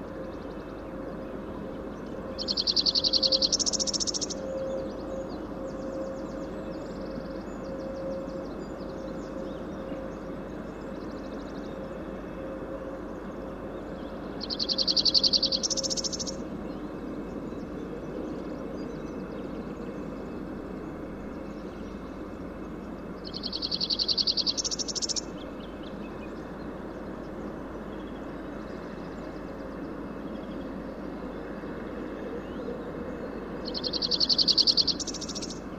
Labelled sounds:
Cirl Bunting (Emberiza cirlus)
- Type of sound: song